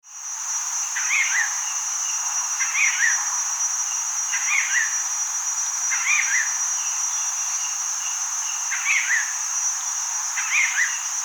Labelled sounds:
Slender-billed Greenbul (Stelgidillas gracilirostris)
- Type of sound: call
- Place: Zimmerman Plot, Kakamega Forest, Kenya
- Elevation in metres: 1600
- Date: 2017-03-29 12:20